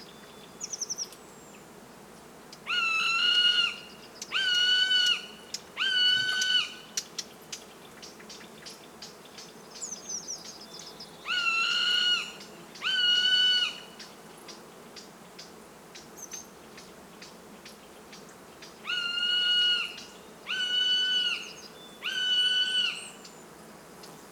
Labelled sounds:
Common Buzzard (Buteo buteo)
- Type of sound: begging call